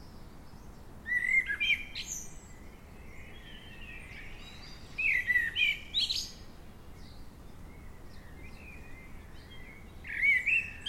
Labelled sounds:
Common Blackbird (Turdus merula)
- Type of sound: song
- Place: Bangor, North Down, Northern Ireland, United Kingdom
- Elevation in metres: 30
- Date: 2014-06-01 19:30
- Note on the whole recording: Blackbird singing in the evening. Compared to song from the same individual at dawn (XC 180806) the delivery throughout the remainder of the day employs distinct gaps between phrases. Moreover, the overall 'texture' of the phrases contains fewer notes at a higher pitch - and therefore sounds more mellow and less harsh